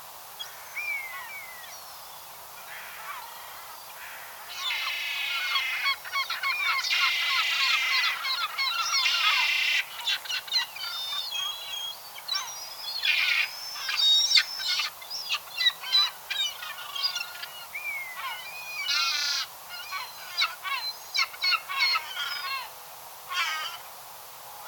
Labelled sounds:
Yellow-legged Gull (Larus michahellis)
- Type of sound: flight call
- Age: adult, juvenile
- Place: Mala Mlaka, City of Zagreb, Croatia
- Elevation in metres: 110
- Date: 2022-11-27 10:30
- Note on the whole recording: Flock of mostly juvenile birds circling above the fields